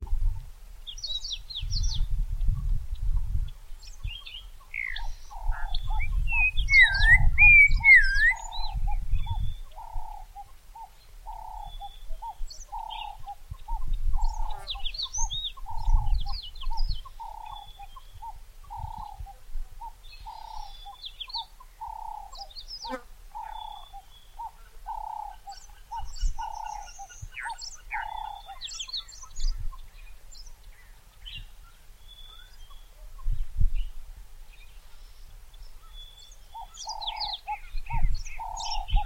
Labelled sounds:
Black-crowned Tchagra (Tchagra senegalus)
- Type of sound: song
- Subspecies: kalahari
- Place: Borakalalo NP, North West, South Africa
- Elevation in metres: 1000
- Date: 2016-04-27 09:35